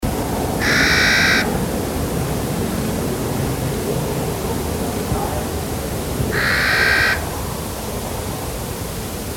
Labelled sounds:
Clark's Nutcracker (Nucifraga columbiana)
- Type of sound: call
- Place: Wyoming: Yellowstone NP: Blacktail Plateau Drive, United States
- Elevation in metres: 2300
- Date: 2018-08-24 12:30